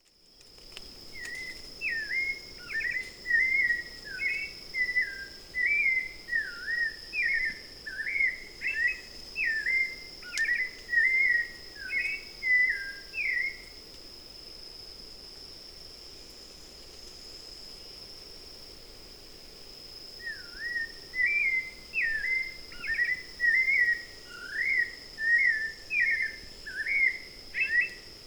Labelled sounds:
White-necked Thrush (Turdus albicollis)
- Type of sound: song
- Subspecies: crotopezus
- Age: adult
- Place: Poções, State of Bahia, Brazil
- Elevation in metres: 1000
- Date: 2022-12-03 10:01